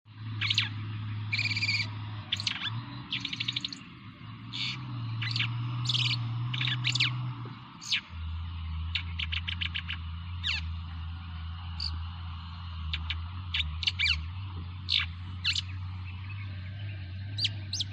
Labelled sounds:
White-browed Sparrow-Weaver (Plocepasser mahali)
- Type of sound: song
- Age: adult
- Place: Mandegee farm, oloitoktok, Kenya
- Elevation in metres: 1500
- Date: 2020-11-10 5:53
- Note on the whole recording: bird singing in a low bush near a tree with nests